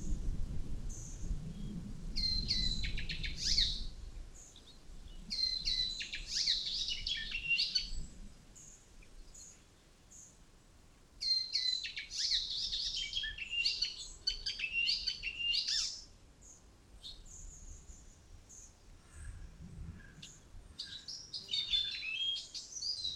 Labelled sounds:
Icterine Warbler (Hippolais icterina)
- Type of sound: song